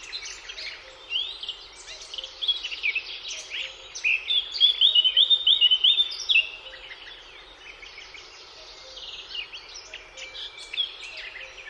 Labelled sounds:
Eurasian Blackcap (Sylvia atricapilla)
- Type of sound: song